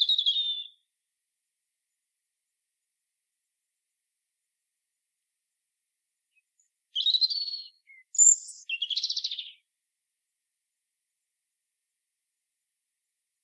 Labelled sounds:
European Robin (Erithacus rubecula)
- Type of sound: song